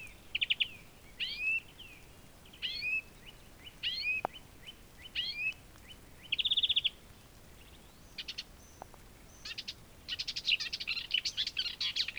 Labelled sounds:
Marsh Warbler (Acrocephalus palustris)
- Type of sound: dawn song
- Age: adult
- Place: Kosd, Vác District, Pest County, Hungary
- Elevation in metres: 140
- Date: 2014-06-01 04:00
- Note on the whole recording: Not modified. No exact coordinates. Imitations: Greenfinch, Blue Tit, Middle Spotted Woodpecker